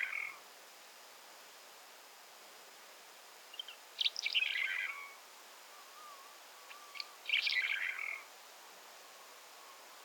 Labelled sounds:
Red-breasted Swallow (Cecropis semirufa)
- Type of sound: song